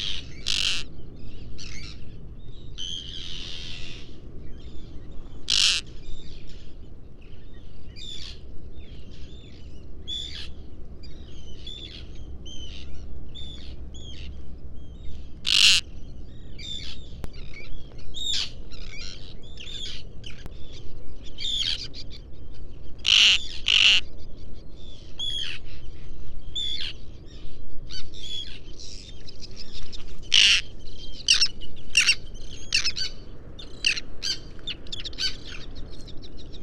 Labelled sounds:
Roseate Tern (Sterna dougallii)
- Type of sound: flight call